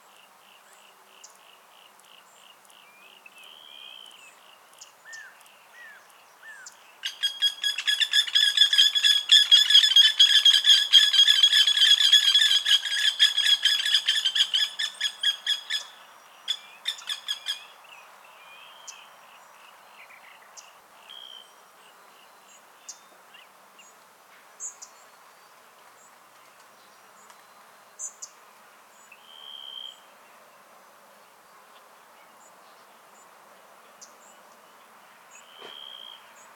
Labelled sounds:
Nubian Woodpecker (Campethera nubica)
- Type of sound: song